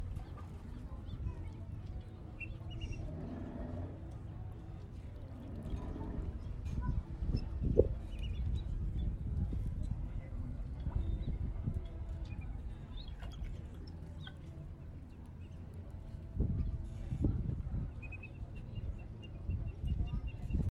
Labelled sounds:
Raja Shelduck (Radjah radjah)
- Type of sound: call, music and people talking
- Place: Larrakeyah, City of Darwin, Northern Territory, Australia
- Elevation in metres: 10
- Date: 2022-06-12 10:30